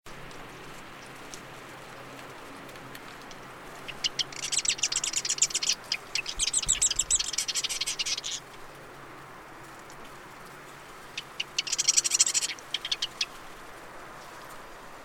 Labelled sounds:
Marsh Wren (Cistothorus palustris)